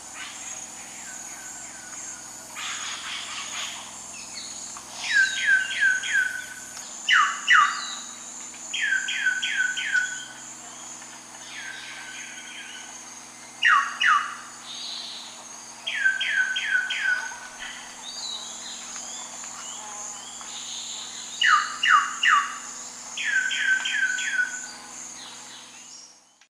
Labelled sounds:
Solitary Cacique (Cacicus solitarius)
- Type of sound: song